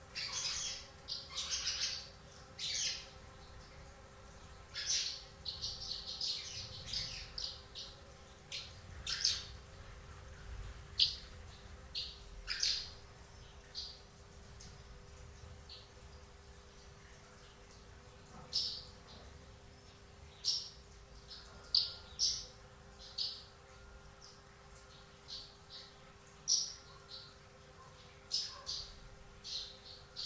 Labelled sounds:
Eurasian Crag Martin (Ptyonoprogne rupestris)